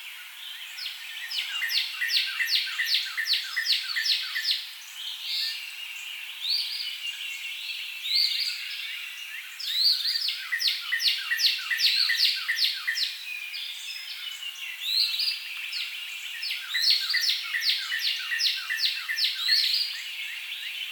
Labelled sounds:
Northern Cardinal (Cardinalis cardinalis)
- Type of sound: song
- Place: Hendrix Habitat - Fairview, Williamson County, Tennessee, United States
- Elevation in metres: 260
- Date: 2020-05-30 05:00